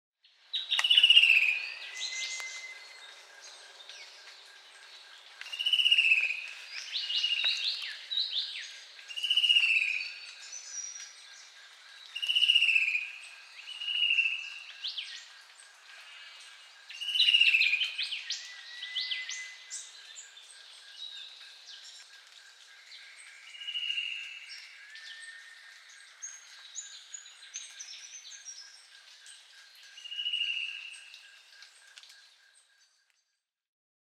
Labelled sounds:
Fan-tailed Cuckoo (Cacomantis flabelliformis)
- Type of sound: song
- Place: Royal National Park, New South Wales, Australia
- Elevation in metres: 100
- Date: 2013-04-09 08:30